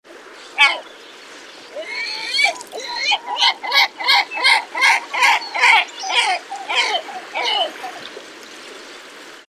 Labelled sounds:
Great Black-backed Gull (Larus marinus)
- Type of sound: alarm call, call
- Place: Gmina Stegna (near Jantar), Nowy Dwór Gdański County, Pomeranian Voivodeship, Poland
- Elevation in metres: 0
- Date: 2014-10-06 16:00
- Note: Adult bird in "head down and up" position from 0:01.555 by walking bird